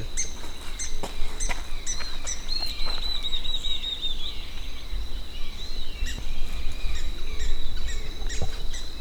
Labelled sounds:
Yellow-bellied Tyrannulet (Ornithion semiflavum)
- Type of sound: song
- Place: San Antonio, Cayo District, Belize
- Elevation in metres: 400
- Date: 2023-04-25 07:06